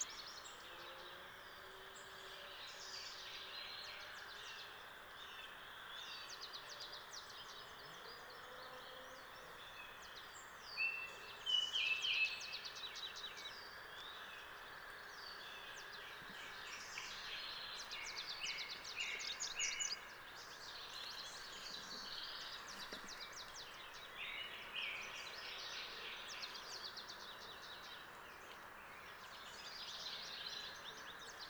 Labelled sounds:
Blackburnian Warbler (Setophaga fusca)